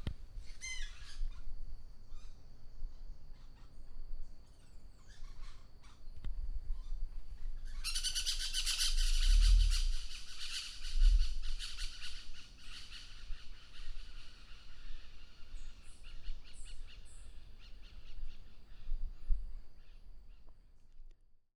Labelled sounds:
White-breasted Parakeet (Pyrrhura albipectus)